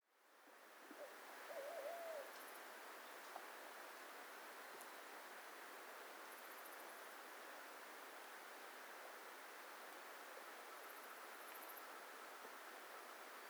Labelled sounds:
Tawny Owl (Strix aluco)
- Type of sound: song
- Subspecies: harmsi
- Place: Dashmandy, Балҷувон, Вилояти Хатлон, Tajikistan
- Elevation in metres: 1900
- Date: 2022-06-15 03:00